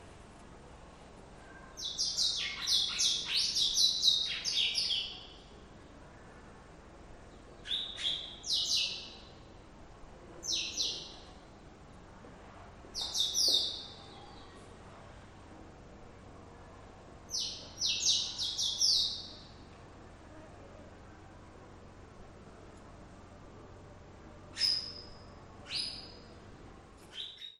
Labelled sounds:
African Pied Wagtail (Motacilla aguimp)
- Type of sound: song
- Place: Kolwezi, Kolwezi, Katanga, Congo (Democratic Republic)
- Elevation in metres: 1500
- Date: 2017-11-20 16:00
- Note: Habitat of rural/residential remnant miombo scrubland